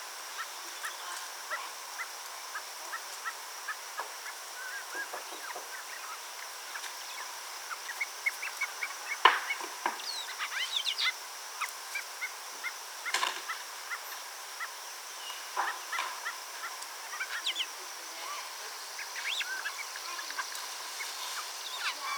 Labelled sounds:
Canada Jay (Perisoreus canadensis)